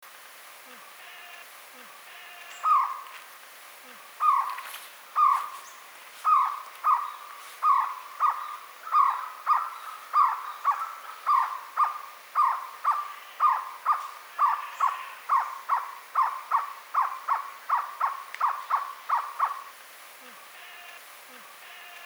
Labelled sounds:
Jungle Owlet (Glaucidium radiatum)
- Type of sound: call
- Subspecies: radiatum
- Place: Kumily, Idukki, Kerala, India
- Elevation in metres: 900
- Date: 2018-01-31 16:00